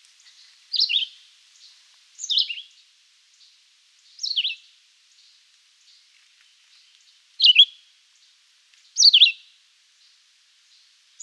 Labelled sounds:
Philadelphia Vireo (Vireo philadelphicus)
- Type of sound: song